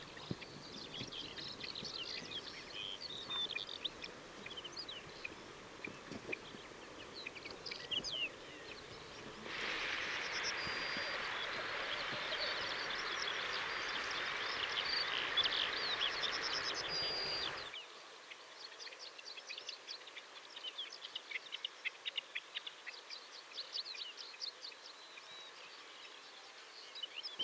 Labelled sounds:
Rock Partridge (Alectoris graeca)
- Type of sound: song
- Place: La Salette-Fallavaux, Isère, Auvergne-Rhône-Alpes, France
- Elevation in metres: 1900
- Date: 2021-05-29 17:00